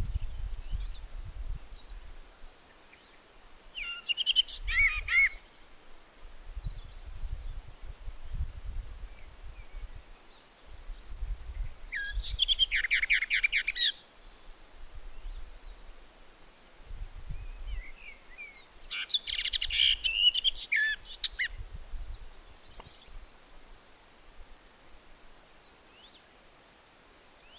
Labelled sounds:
Western Orphean Warbler (Curruca hortensis)
- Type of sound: song